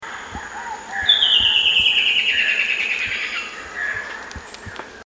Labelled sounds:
White-bellied Antbird (Myrmeciza longipes)
- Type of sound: song
- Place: Amajari, State of Roraima, Brazil
- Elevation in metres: 130
- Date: 2019-01-26 07:30